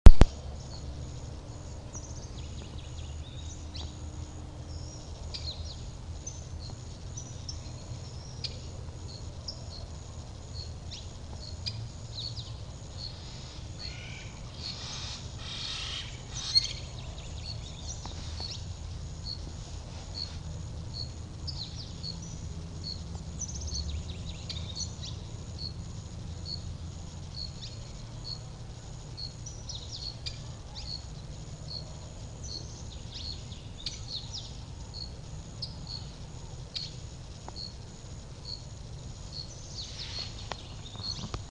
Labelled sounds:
Oriole Blackbird (Gymnomystax mexicanus)
- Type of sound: song
- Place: UNELLEZ, Guanare, Portuguesa, Venezuela
- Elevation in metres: 260
- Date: 2015-11-26 06:26
- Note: Grabación en bruto, dosel del bosque, día lluvioso